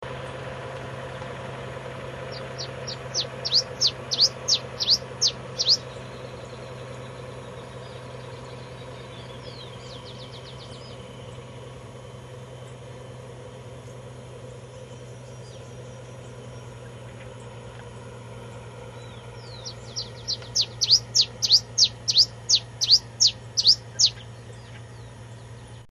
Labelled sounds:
Long-tailed Reed Finch (Donacospiza albifrons)
- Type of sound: song
- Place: Minas, Uruguay
- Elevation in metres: 00
- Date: 2006-10-07 7:15